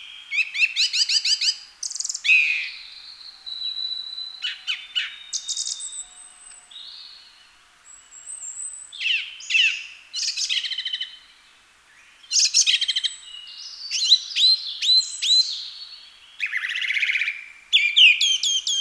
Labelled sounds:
Song Thrush (Turdus philomelos)
- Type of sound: song